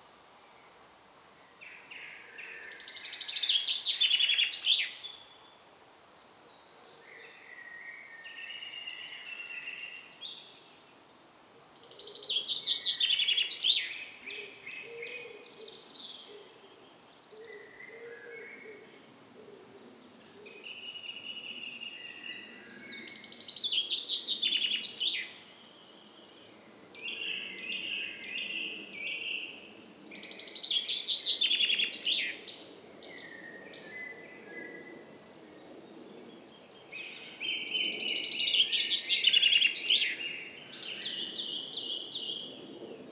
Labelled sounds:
Common Chaffinch (Fringilla coelebs)
- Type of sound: song